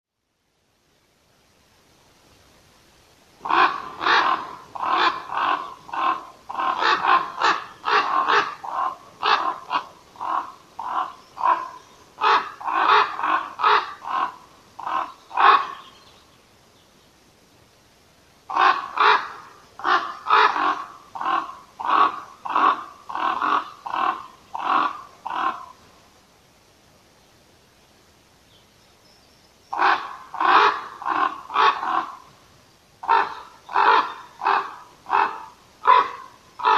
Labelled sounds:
Northern Raven (Corvus corax)
- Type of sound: call
- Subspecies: laurencei
- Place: Kozi moghili, Strelcha, Pazardzhik Province, Bulgaria
- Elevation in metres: 650
- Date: 2016-05-17 13:46
- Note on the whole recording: A pair of ravens calling in a pine forest. Four juveniles near by. This pair nest in this forest every year. This recording is a part of a series of five recordings I made this day